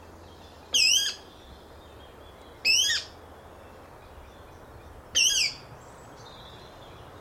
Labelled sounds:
Water Rail (Rallus aquaticus)
- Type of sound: call
- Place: Lower Moors, St Mary's, Isles of Scilly, England, United Kingdom
- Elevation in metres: 2
- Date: 2013-03-13 18:39